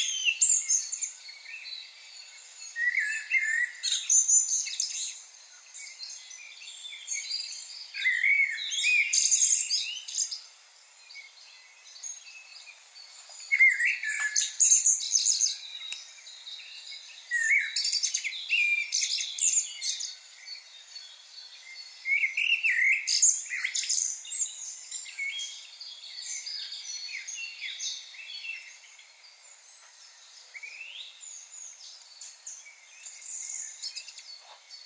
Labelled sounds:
Common Blackbird (Turdus merula)
- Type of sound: song